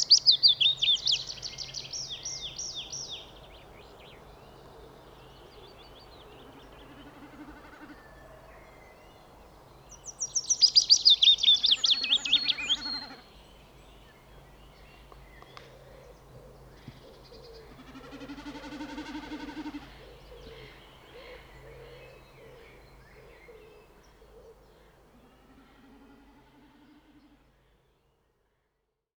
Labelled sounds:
Willow Warbler (Phylloscopus trochilus)
- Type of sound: song